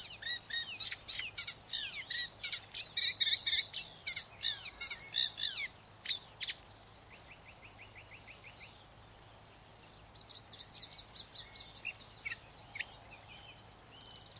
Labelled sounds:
Eurasian Reed Warbler (Acrocephalus scirpaceus)
- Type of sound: song